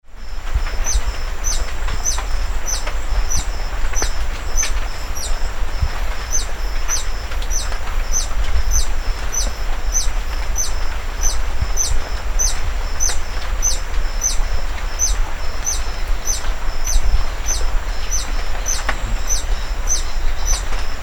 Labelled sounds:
White-bearded Hermit (Phaethornis hispidus)
- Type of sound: song
- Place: Explorama Lodge, Loreto, Peru
- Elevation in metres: 100
- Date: 2008-12-30 15:25